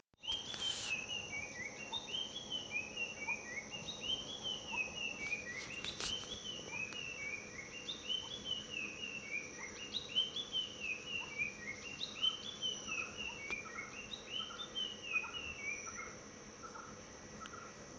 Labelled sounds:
Puff-throated Babbler (Pellorneum ruficeps)
- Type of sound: call, song
- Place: Bardez (near Penha de França), North Goa, Goa, India
- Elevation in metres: 40
- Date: 2018-11-22 17:55
- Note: Calls of malabar whistling thrush, white-cheeked barbet in the background